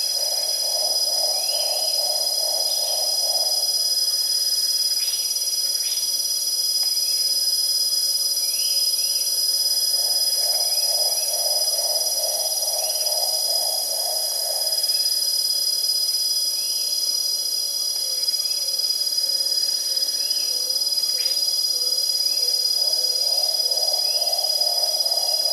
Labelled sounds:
Knysna Turaco (Tauraco corythaix)
- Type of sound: call